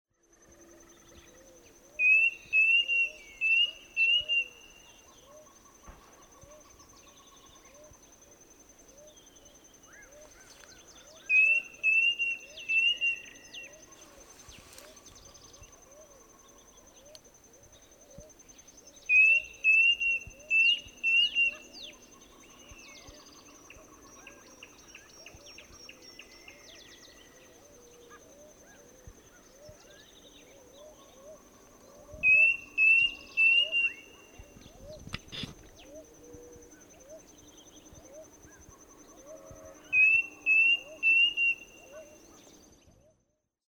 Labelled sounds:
Striped Cuckoo (Tapera naevia)
- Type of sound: song
- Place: Rio Palenque, Patricia Pilar, Los Rios, Ecuador
- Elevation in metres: 260
- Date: 2008-11-18 16:08
- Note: After playback. The bird first gave normal song phrases for several minutes before switching to this alternate song type